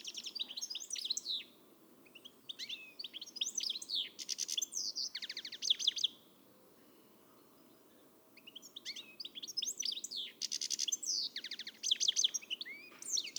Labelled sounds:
European Goldfinch (Carduelis carduelis)
- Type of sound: song